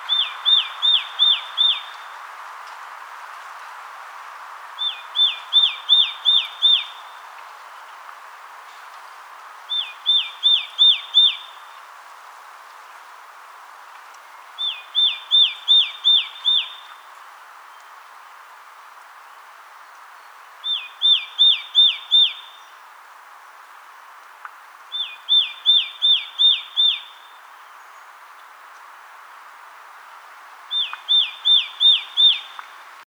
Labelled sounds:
Green-backed Tit (Parus monticolus)
- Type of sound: song